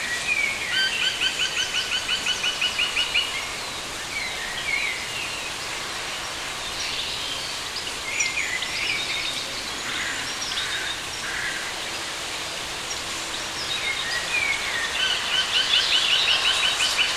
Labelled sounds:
Black Woodpecker (Dryocopus martius)
- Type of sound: song
- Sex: female
- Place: Hjälstaviken, Uppsala län, Sweden
- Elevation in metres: 20
- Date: 2016-05-20 07:00
- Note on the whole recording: Green or black woodpecker (Picus viridis/Dryocopus martius)? Female black woodpecker? "Laughter" type call. Bird seen, but not well enough for visual identification. This recording is member of a set of recordings all made the same morning in the same decidious forest in farmland, but It could still potentially be several individuals potentially belonging to different species. Other members of the same set are XC346481, XC346483 and XC346485